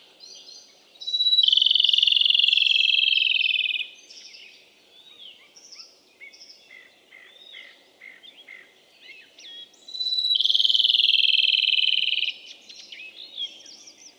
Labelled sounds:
Rufous-tailed Robin (Larvivora sibilans)
- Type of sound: song
- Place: Mirnoye, Turukhansky District, Krasnoyarsk Krai, Russian Federation
- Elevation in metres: 20
- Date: 2017-06-07 05:00